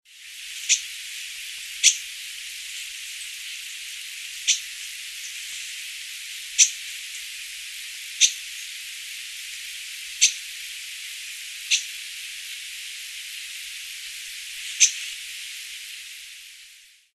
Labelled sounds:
Grey-throated Warbling Finch (Microspingus cabanisi)
- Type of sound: call
- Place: Otamendi, Campana, Buenos Aires, Argentina
- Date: 2007-08-19